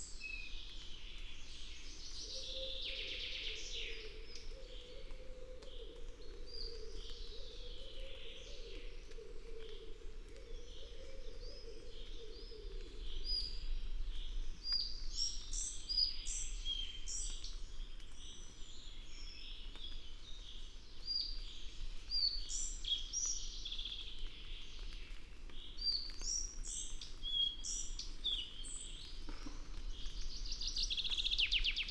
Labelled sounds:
Collared Flycatcher (Ficedula albicollis)